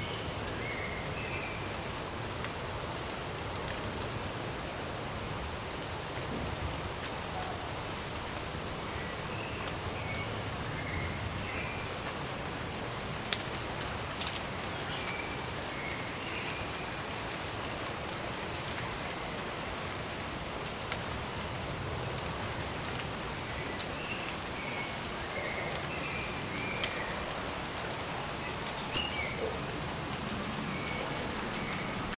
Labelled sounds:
Clay-colored Thrush (Turdus grayi)
- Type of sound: call
- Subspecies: casius
- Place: Hotel Bougainvillea, San Jose, Costa Rica
- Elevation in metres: 1500
- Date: 2012-06-27